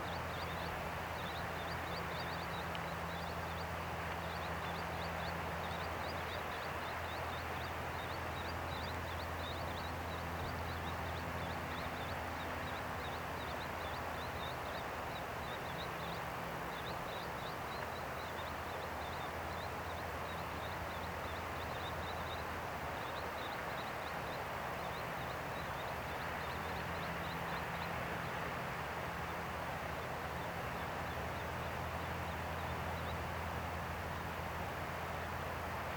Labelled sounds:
Green Sandpiper (Tringa ochropus)